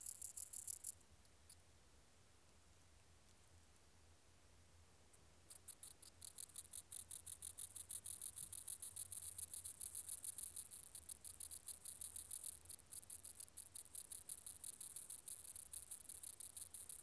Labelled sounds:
Stripe-winged Grasshopper (Stenobothrus lineatus)
- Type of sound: courtship song